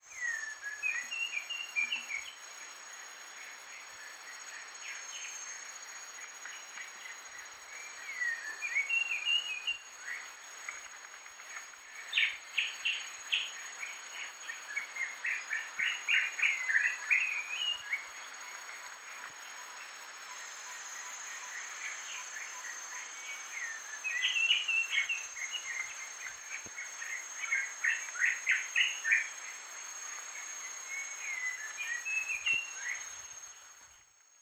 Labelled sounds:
Grey-winged Robin-Chat (Cossypha polioptera)
- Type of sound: song
- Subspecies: polioptera
- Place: Kibira Forest NP (Teza), Burundi
- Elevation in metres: 2200
- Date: 2019-07-14 11:45
- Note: ID not visually confirmed